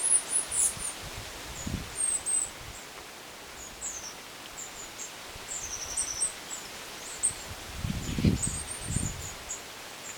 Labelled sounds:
Long-tailed Tit (Aegithalos caudatus)
- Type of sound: call